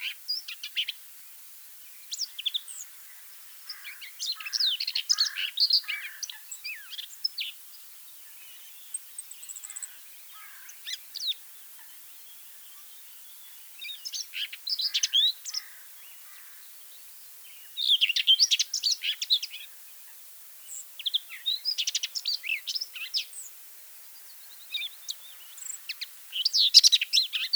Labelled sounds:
Common Whitethroat (Curruca communis)